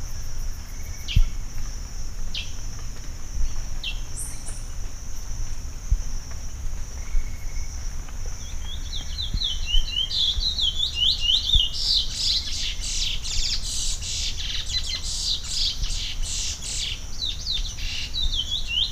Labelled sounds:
Chestnut-bellied Seed Finch (Sporophila angolensis)